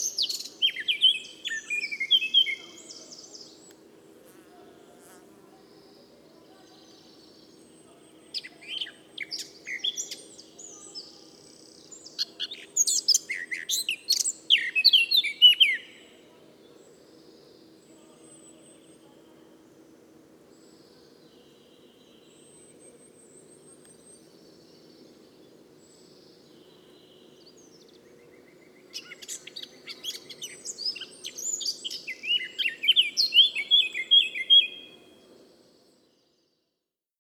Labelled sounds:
Eurasian Blackcap (Sylvia atricapilla)
- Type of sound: song